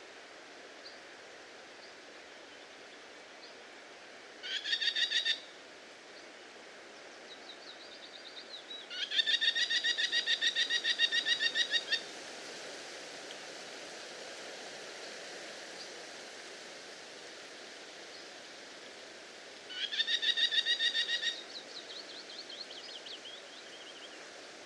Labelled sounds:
Merlin (Falco columbarius)